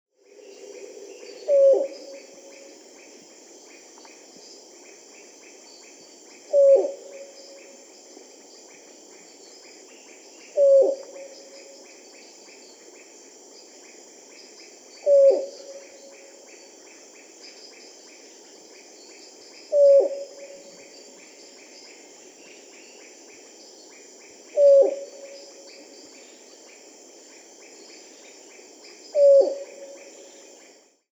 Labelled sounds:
Zigzag Heron (Zebrilus undulatus)
- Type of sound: call
- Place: Mozeskreek area, W Suriname, Suriname
- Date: 2012-03-14